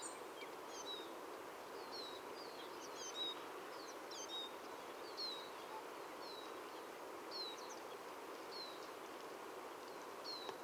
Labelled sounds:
Eurasian Siskin (Spinus spinus)